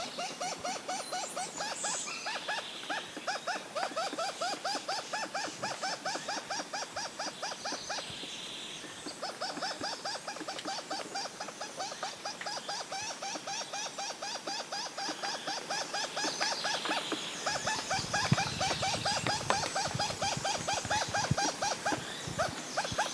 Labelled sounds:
Crimson-bellied Woodpecker (Campephilus haematogaster)
- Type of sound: call
- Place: Villa Rica-Oxapampa road, Pasco, Peru
- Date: 2008-08-03 07:15
- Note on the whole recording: ID certainty 100%. (Archiv. tape 536 side A track 100 seq. A)